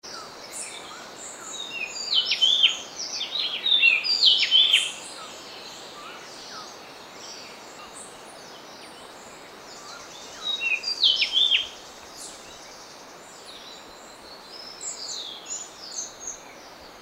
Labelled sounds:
Rufous-breasted Wren (Pheugopedius rutilus)
- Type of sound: call, song
- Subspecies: hyperythrus
- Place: Costa Rica El Pelicano Lodge, Perez Zeledon, Costa Rica
- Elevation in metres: 1200
- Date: 2012-07-08